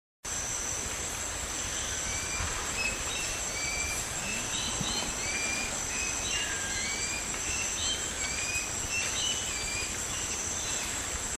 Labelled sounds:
Bronzy Jacamar (Galbula leucogastra)
- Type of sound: song
- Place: Saint-Eugène, Petit Saut lake, French Guiana
- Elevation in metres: 50